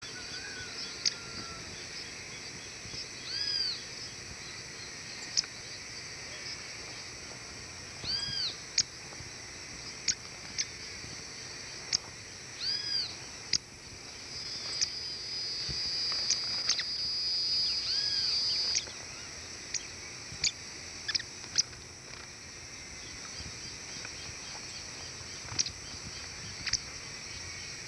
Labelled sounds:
Sooty Tyrannulet (Serpophaga nigricans)
- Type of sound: call
- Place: Near Arroio Pelotas - Pelotas, Rio Grande do Sul, Brazil
- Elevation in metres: 0
- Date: 2008-02-23 08:10